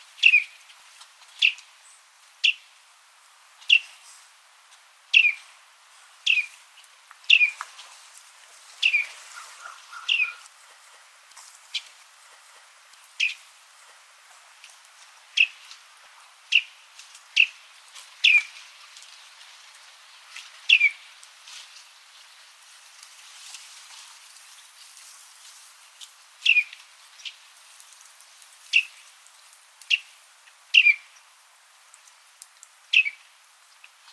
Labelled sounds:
Carolina Wren (Thryothorus ludovicianus)
- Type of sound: call
- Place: Kissimmee Prairie Preserve, Okeechobee County, Florida, United States
- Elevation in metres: 20
- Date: 2017-03-16 08:30